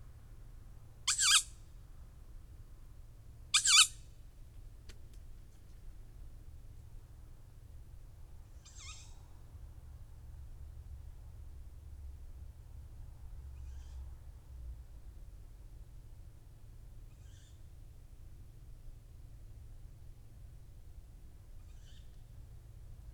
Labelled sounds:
Tawny Owl (Strix aluco)
- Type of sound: call